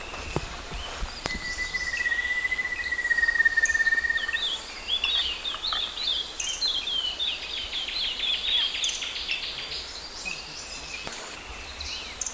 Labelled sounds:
Helmet Vanga (Euryceros prevostii)
- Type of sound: song